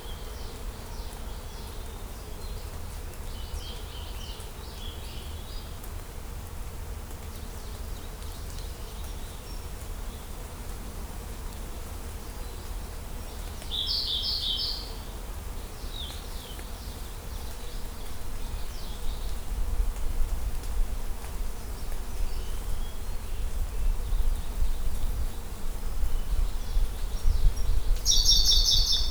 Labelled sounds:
Siberian Blue Robin (Larvivora cyane)
- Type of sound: song